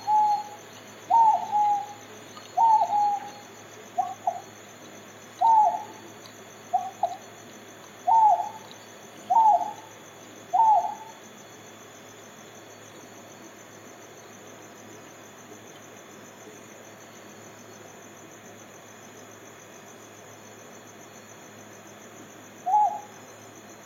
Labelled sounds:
Pemba Scops Owl (Otus pembaensis)
- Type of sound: song